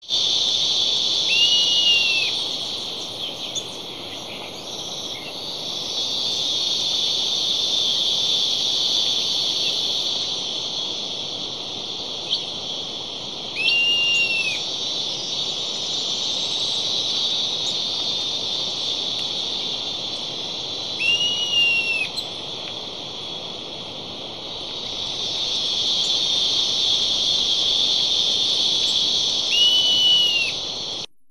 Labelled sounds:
Rusty-margined Flycatcher (Myiozetetes cayanensis)
- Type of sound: call
- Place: Un Poco del Choco, Pichincha, Ecuador
- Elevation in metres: 1700
- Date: 2013-03-20 10:00